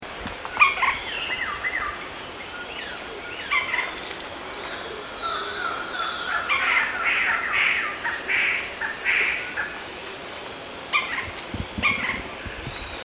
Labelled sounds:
Ruddy Spinetail (Synallaxis rutilans)
- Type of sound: song
- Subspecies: omissa
- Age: adult
- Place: Reserva Biologica do Gurupi, Brazil
- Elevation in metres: 190
- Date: 2019-12-04 07:30